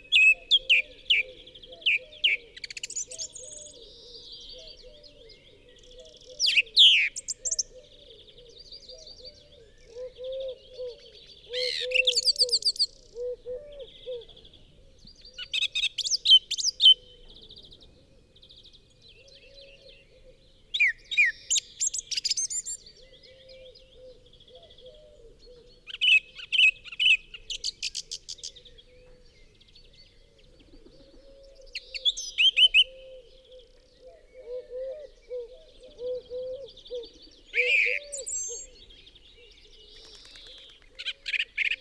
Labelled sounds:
Song Thrush (Turdus philomelos)
- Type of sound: song